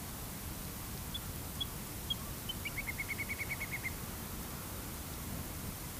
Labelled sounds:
Little Grebe (Tachybaptus ruficollis)
- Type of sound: call, flight call, nocturnal flight call
- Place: Filey, North Yorkshire, England, United Kingdom
- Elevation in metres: 40
- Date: 2022-04-15 01:53